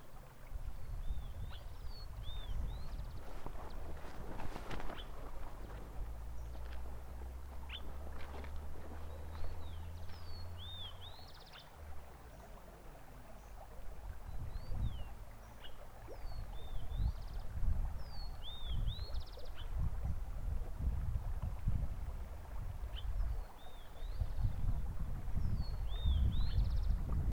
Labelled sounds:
Ornate Tinamou (Nothoprocta ornata)
- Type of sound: song